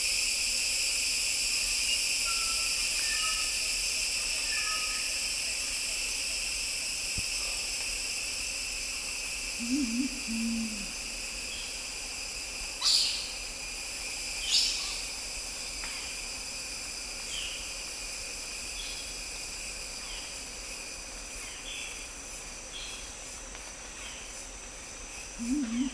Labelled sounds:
Pinon's Imperial Pigeon (Ducula pinon)
- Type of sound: song